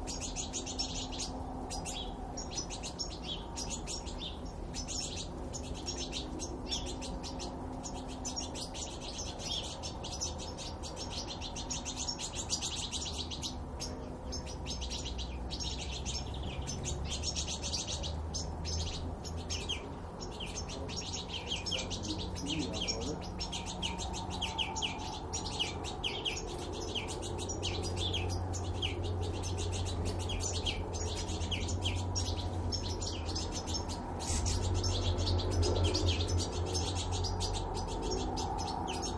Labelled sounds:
European Goldfinch (Carduelis carduelis)